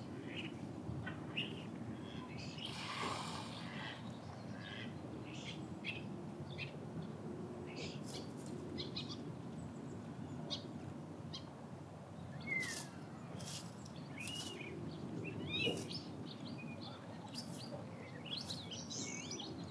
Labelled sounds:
Common Starling (Sturnus vulgaris)